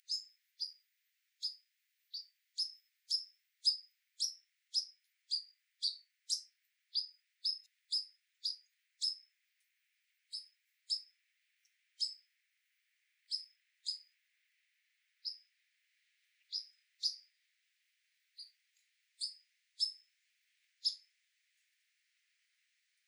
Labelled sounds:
European Pied Flycatcher (Ficedula hypoleuca)
- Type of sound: call
- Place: Landkreis Dahme-Spreewald (near Heidesee), Brandenburg, Germany
- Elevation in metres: 40
- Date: 2023-09-01 08:52